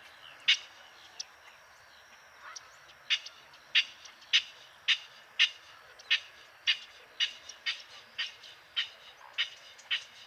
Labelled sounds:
King Rail (Rallus elegans)
- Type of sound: call